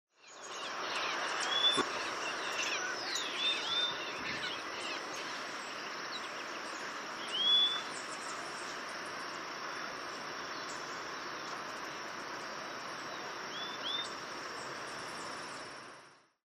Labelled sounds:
Velvet-fronted Euphonia (Euphonia concinna)